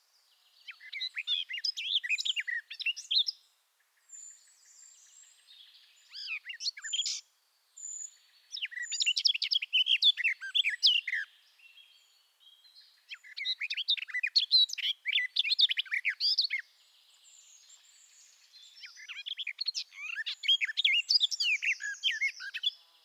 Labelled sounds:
Garden Warbler (Sylvia borin)
- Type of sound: song
- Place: Frösåker, Västerås, Sweden
- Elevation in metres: 30
- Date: 2016-06-06 05:21
- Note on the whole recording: Song from a high tree in the forest